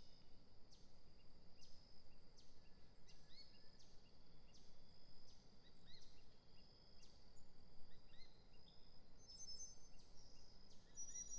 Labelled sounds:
Andean Solitaire (Myadestes ralloides)
- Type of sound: song